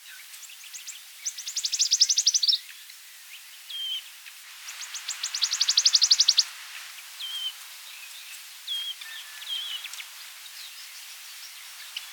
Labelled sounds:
Wood Warbler (Phylloscopus sibilatrix)
- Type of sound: song, subsong
- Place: Vauvert, Gard, Languedoc-Roussillon, France
- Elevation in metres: 0
- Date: 2017-04-17 14:00